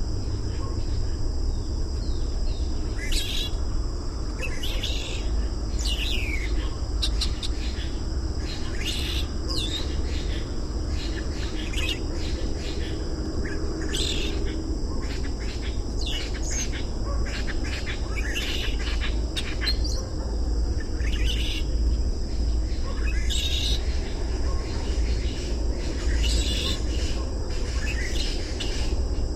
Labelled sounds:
Red-winged Blackbird (Agelaius phoeniceus)
- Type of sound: song